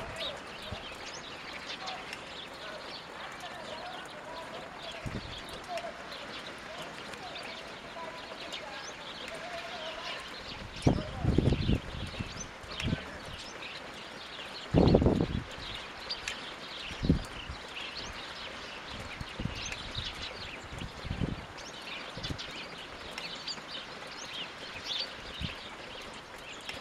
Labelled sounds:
House Sparrow (Passer domesticus)
- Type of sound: call